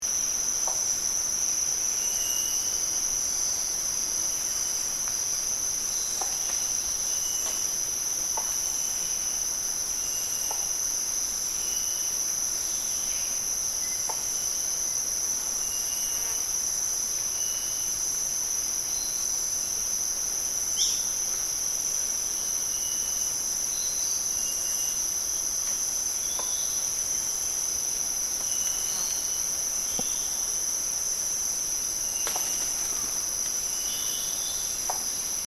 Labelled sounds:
Chestnut-breasted Malkoha (Phaenicophaeus curvirostris)
- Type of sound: call
- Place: Pahang; Deerland, Malaysia
- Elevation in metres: 35
- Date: 2009-11-14
- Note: Previously published on AVoCet as AV10540. Certainty: 100%. ID determined by: not specifically indicated; recordist normally sees birds recorded and indicates if any question; matches description in Philipps' Birds of Borneo. GPS: estimate from Google Earth